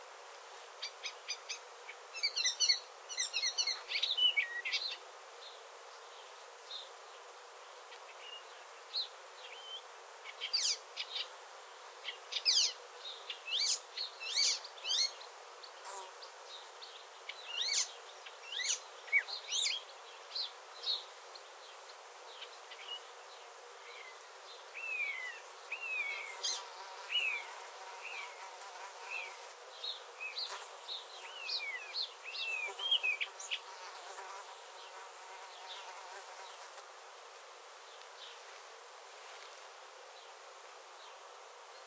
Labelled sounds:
Icterine Warbler (Hippolais icterina)
- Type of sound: song